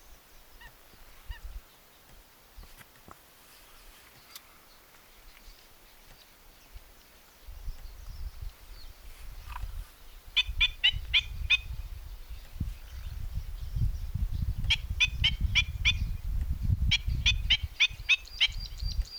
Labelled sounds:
Black-winged Stilt (Himantopus himantopus)
- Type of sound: call